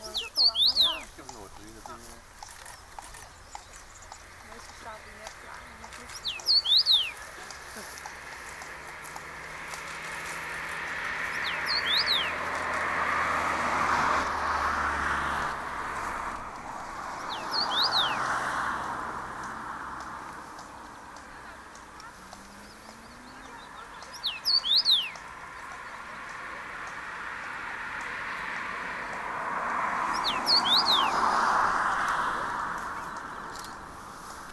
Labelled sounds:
Common Rosefinch (Carpodacus erythrinus)
- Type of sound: song